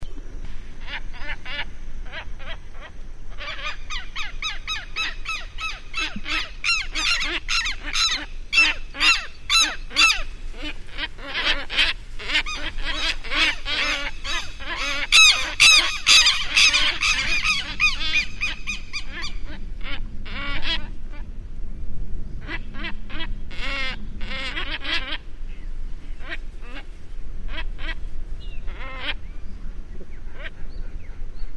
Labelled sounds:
White-faced Ibis (Plegadis chihi)
- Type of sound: call
- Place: Aquidauana, MS. Fazenda Aguapé, Brazil
- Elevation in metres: 130
- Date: 2004-07-17 10:26
- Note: Fairly intact cerrado along road north from the pousada - calls by a flock, taking flight